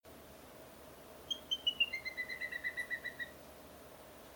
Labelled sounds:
Little Grebe (Tachybaptus ruficollis)
- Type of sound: nocturnal flight call
- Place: Gurranabraher, Cork City, County Cork, Ireland
- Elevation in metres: 70
- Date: 2020-03-27 01:47